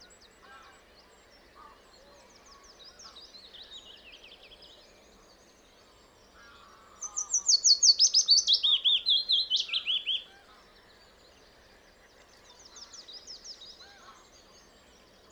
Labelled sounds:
Willow Warbler (Phylloscopus trochilus)
- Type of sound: song